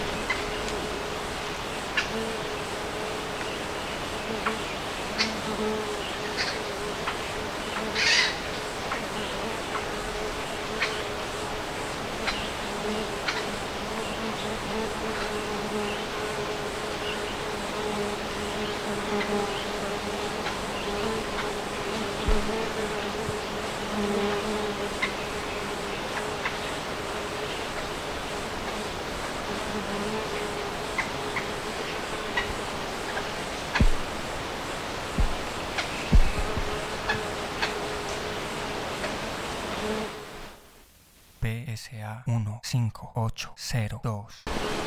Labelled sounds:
Red-bellied Grackle (Hypopyrrhus pyrohypogaster)
- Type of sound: call
- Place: Apía, Risaralda, Colombia
- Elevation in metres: 2200